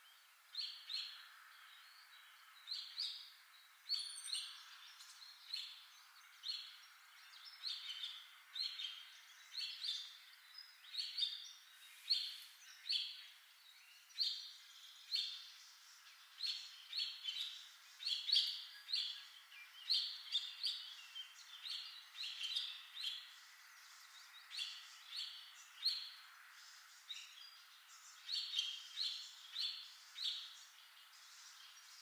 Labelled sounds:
Barn Swallow (Hirundo rustica)
- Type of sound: call